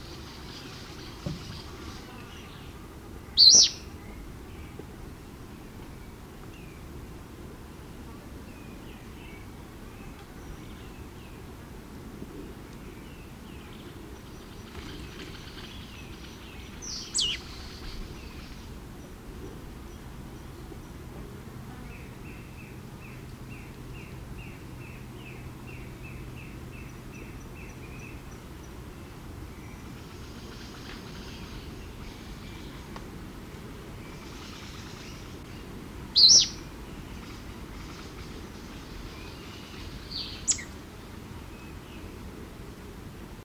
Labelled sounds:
Greenish Elaenia (Myiopagis viridicata)
- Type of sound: call